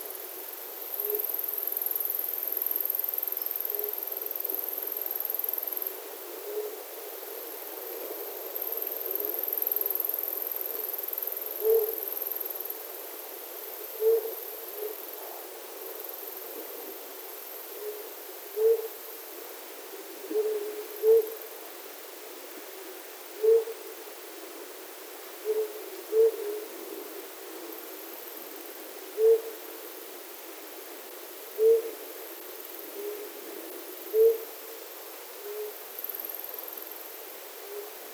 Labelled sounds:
Flammulated Owl (Psiloscops flammeolus)
- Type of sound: call